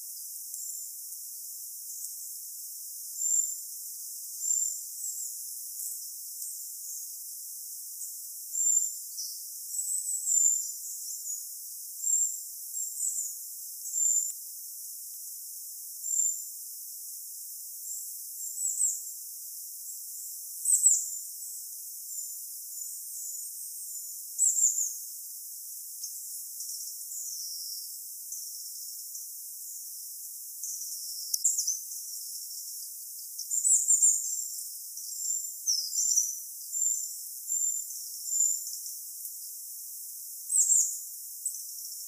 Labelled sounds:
Eurasian Treecreeper (Certhia familiaris)
- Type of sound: call